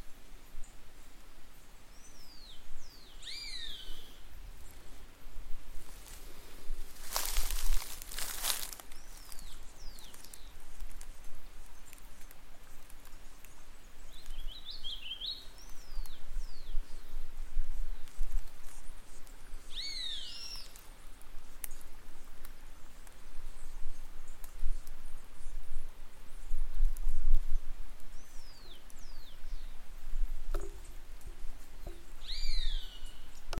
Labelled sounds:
Brown-capped Vireo (Vireo leucophrys)
- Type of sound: song